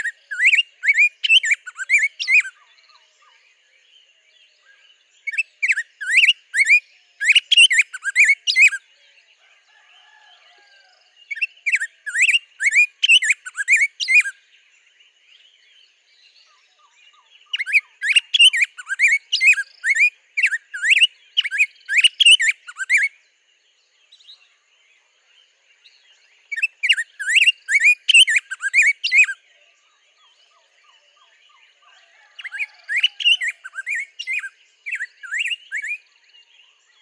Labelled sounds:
Yellow Grosbeak (Pheucticus chrysopeplus)
- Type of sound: song